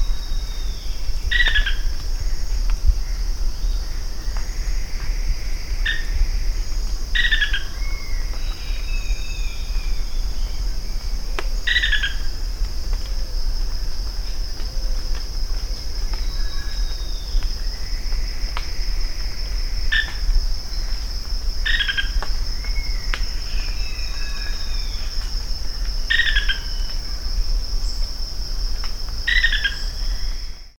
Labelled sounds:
Flammulated Bamboo Tyrant (Hemitriccus flammulatus)
- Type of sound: call?